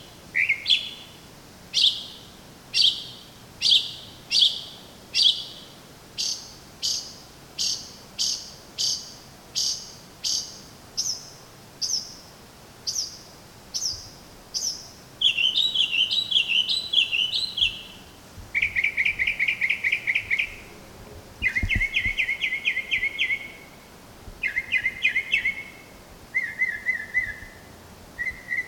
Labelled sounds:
Northern Mockingbird (Mimus polyglottos)
- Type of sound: song